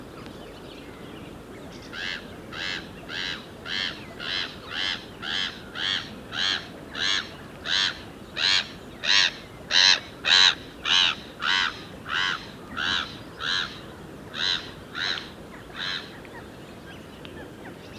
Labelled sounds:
Black-headed Gull (Chroicocephalus ridibundus)
- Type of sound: call
- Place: Plougastel-Daoulas, Finistère, Bretagne, France
- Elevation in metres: 0
- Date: 2021-01-02 09:02